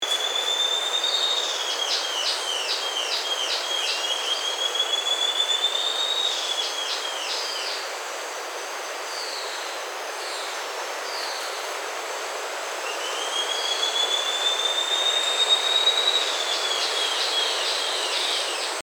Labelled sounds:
Ocellated Antbird (Phaenostictus mcleannani)
- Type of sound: song
- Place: Ibe Igar Trail, Nusagandi, Panama Province, Panama
- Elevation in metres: 400
- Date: 2009-03-18 09:00
- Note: quiet song from a somewhat distant bird